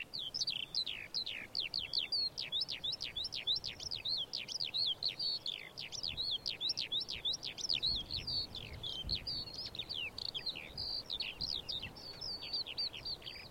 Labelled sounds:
Eurasian Skylark (Alauda arvensis)
- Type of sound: song
- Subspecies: arvensis
- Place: Gmina Narewka (near Olchówka), hajnowski, podlaskie, Poland
- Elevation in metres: 150
- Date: 2019-05-05 12:00